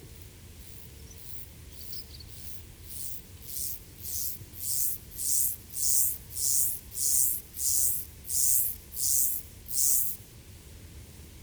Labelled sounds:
Mottled Grasshopper (Myrmeleotettix maculatus)
- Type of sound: calling song